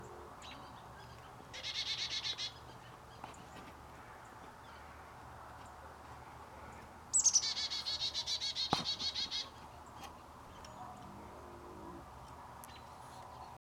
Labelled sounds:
Carolina Chickadee (Poecile carolinensis)
- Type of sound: alarm call
- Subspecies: carolinensis
- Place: Hephzibah, Richmond, Georgia, United States
- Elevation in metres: 120
- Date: 2012-02-07 14:49
- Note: Background noise: birds, road, motorbike foreground noise: camera